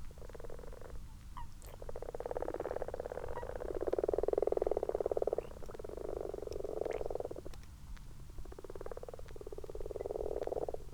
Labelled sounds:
Common Frog (Rana temporaria)
- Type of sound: advertisement call